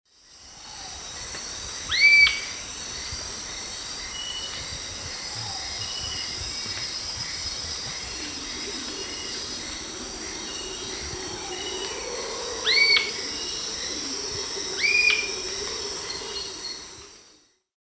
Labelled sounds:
White-chinned Jacamar (Galbula tombacea)
- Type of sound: call
- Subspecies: tombacea
- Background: Red Howler Monkey (Alouatta seniculus)
- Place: Sucumbíos: 'Sacha Lodge', n bank Río Napo, Ecuador
- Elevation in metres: 220